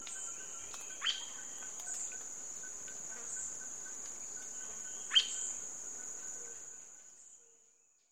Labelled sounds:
Baumann's Olive Greenbul (Phyllastrephus baumanni)
- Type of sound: call
- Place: Forêt classée du Mont Tonkoui, Man, Montagnes District, Ivory Coast
- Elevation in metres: 1100
- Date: 2020-01-10 12:00